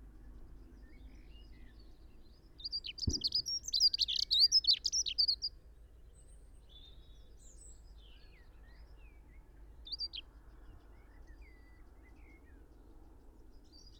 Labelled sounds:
Dunnock (Prunella modularis)
- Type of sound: song